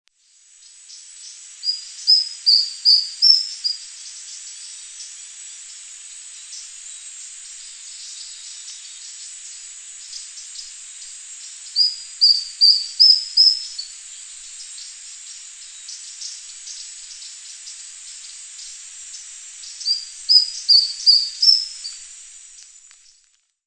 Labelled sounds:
Esmeraldas Antbird (Sipia nigricauda)
- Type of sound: song
- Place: agua clara, Buenaventura, Valle del Cauca, Colombia
- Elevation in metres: 150
- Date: 2019-12-10 10:00